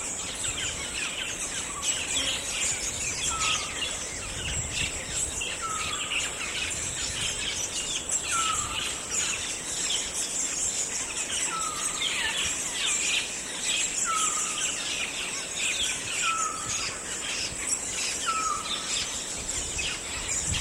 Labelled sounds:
Metallic Starling (Aplonis metallica)
- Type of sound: song